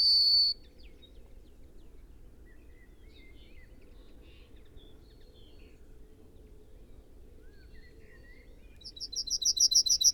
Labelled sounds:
Yellowhammer (Emberiza citrinella)
- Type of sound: song